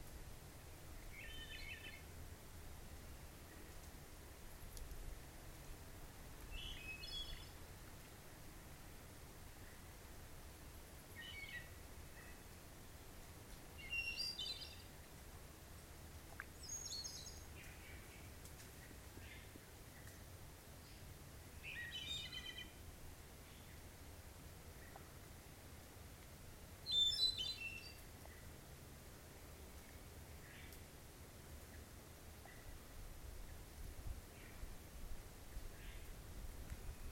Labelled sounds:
Ruddy-capped Nightingale-Thrush (Catharus frantzii)
- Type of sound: song
- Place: Nevado de Colima, Jalisco, Mexico
- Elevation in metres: 2045
- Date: 2010-05-28 20:41